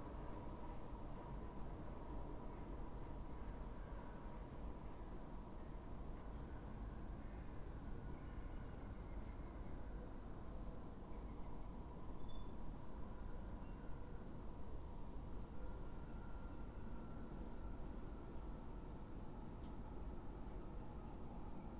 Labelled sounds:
Goldcrest (Regulus regulus)
- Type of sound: call